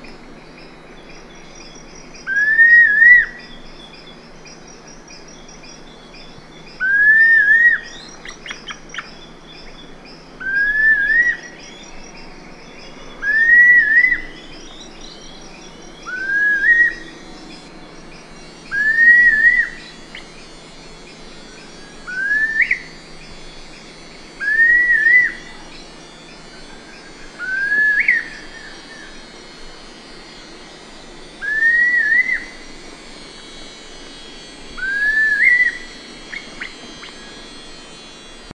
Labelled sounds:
Rufous-tailed Flatbill (Ramphotrigon ruficauda)
- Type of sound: canto